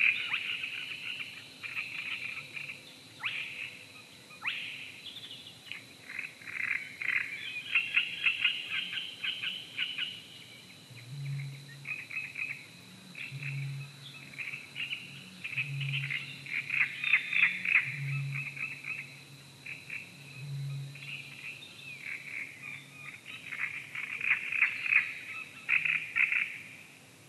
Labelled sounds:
Great Reed Warbler (Acrocephalus arundinaceus)
- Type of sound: song